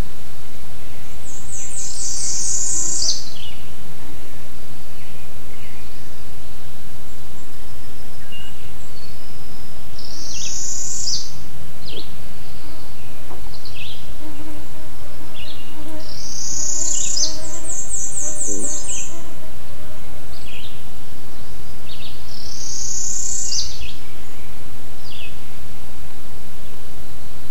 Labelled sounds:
Northern Parula (Setophaga americana)
- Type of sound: song